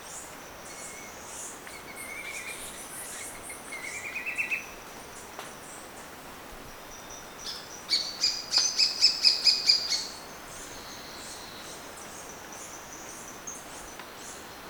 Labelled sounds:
Uniform Treehunter (Thripadectes ignobilis)
- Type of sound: song